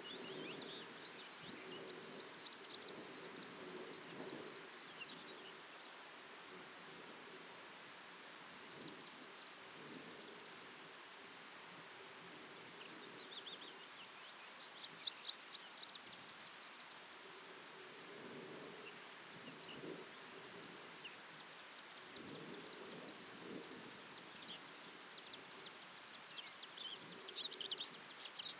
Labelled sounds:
Water Pipit (Anthus spinoletta)
- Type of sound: song